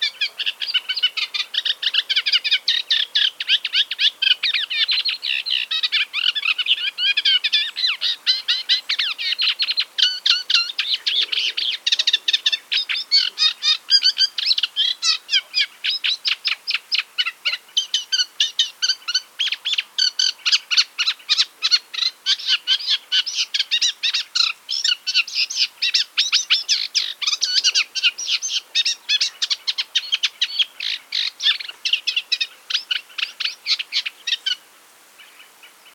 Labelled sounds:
Eurasian Reed Warbler (Acrocephalus scirpaceus)
- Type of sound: song